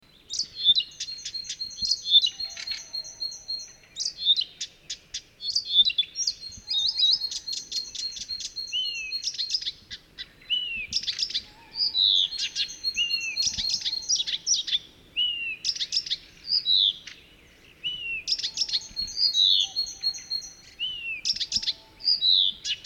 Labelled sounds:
Blyth's Reed Warbler (Acrocephalus dumetorum)
- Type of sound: song
- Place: Shapsha, Khanty-Mansiyskiy Autonomous Okrug, Russia, Russian Federation
- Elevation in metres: 100
- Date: 2009-06-13 02:40
- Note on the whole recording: My first Siberian recording and damn that Great Tit!